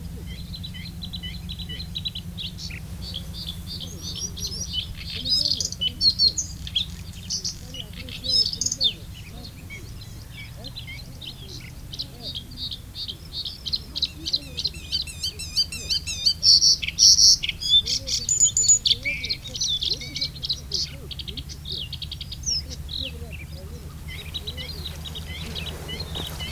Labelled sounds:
Bluethroat (Luscinia svecica)
- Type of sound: song